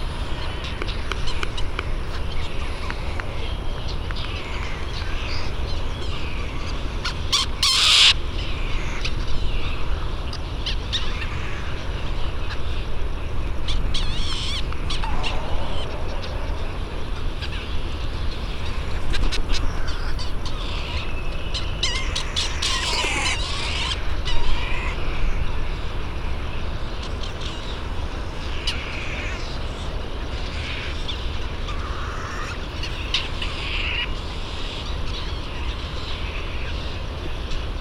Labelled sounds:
Bonin Petrel (Pterodroma hypoleuca)